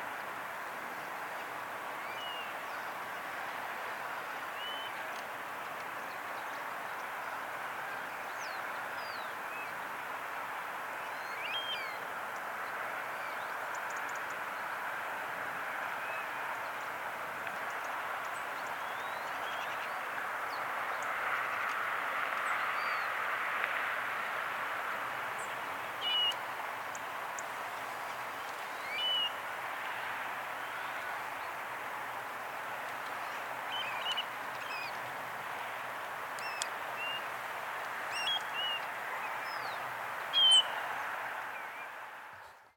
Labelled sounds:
European Golden Plover (Pluvialis apricaria)